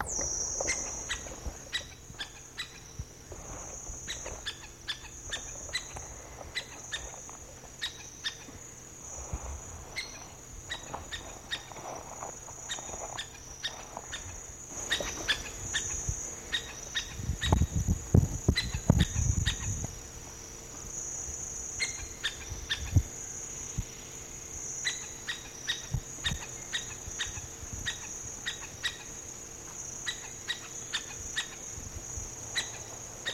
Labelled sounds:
Golden-cheeked Woodpecker (Melanerpes chrysogenys)
- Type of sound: call
- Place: La Bajada, San Blas, Nayarit, Mexico
- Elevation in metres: 280
- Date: 2005-12-20 12:30